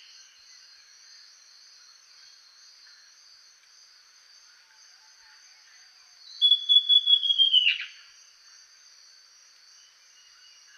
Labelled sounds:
Southern Chestnut-tailed Antbird (Sciaphylax hemimelaena)
- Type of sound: song